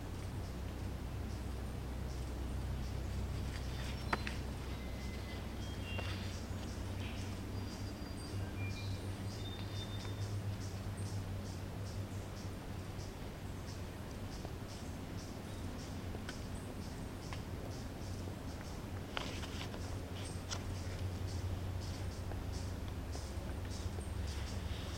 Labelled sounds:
Green-breasted Mountaingem (Lampornis sybillae)
- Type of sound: song